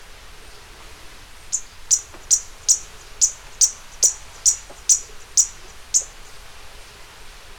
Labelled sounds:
Sparkling Violetear (Colibri coruscans)
- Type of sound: song
- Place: El Morro road, Merida, Venezuela
- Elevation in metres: 2000
- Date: 2000-07-31 11:00
- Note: ID certainty 100%. (Archiv. tape 114 side B track 12 seq. A)